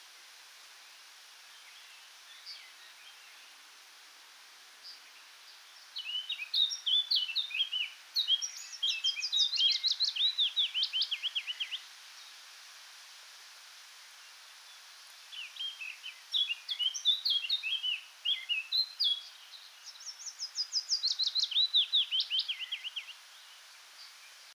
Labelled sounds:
Willow Warbler (Phylloscopus trochilus)
- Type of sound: song